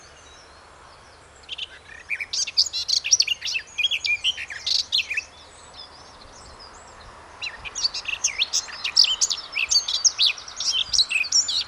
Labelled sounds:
Garden Warbler (Sylvia borin)
- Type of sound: song
- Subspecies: borin
- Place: Ashdown Forest, Sussex, United Kingdom
- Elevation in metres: 220
- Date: 2014-06-21 07:30